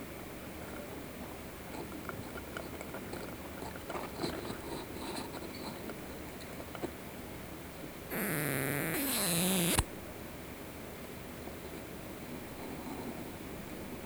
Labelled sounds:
Poecilimon pulcher
- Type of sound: calling song